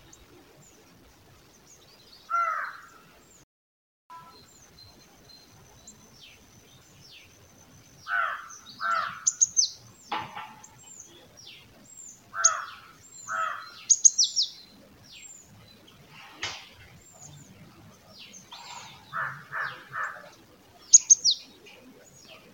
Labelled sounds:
Cinereous Tit (Parus cinereus)